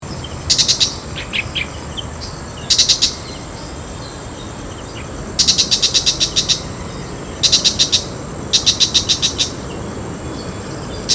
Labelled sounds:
Brown Shrike (Lanius cristatus)
- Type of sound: call
- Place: La Loma Catholic Cemetery, Caloocan City, Metro Manila, Philippines
- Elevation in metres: 20
- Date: 2014-09-12 06:20